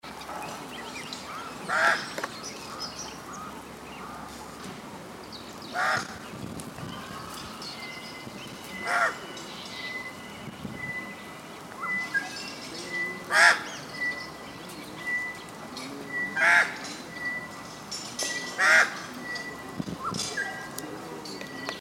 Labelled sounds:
Pied Crow (Corvus albus)
- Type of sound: alarm call, call
- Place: Malewa, Naivasha, Nakuru County, Kenya
- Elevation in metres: 1900
- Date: 2019-09-17 09:00